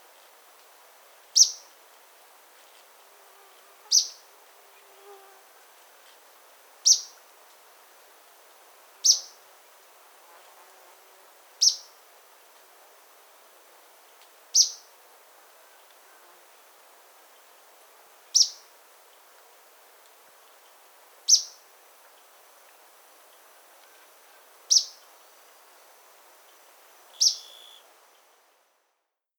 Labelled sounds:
Ornate Flycatcher (Myiotriccus ornatus)
- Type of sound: call
- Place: RNA Arrierito Anqioqueño, Anorí, Antioquia, Colombia
- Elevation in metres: 1600
- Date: 2020-03-10 13:00